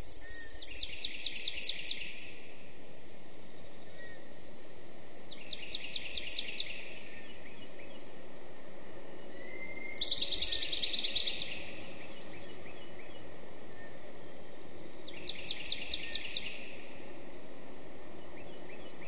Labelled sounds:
Bachman's Sparrow (Peucaea aestivalis)
- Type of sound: song